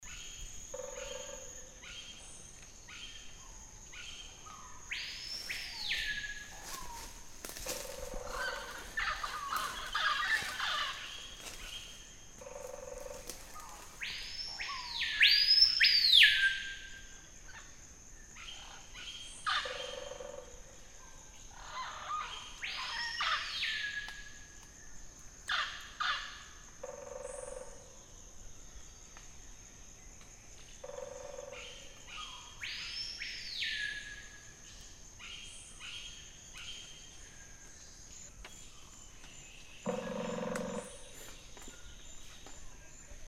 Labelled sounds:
Chestnut Woodpecker (Celeus elegans)
- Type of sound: drumming
- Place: Sarakreek, Brokopondo, Suriname
- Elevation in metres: 70
- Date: 2017-11-23 09:15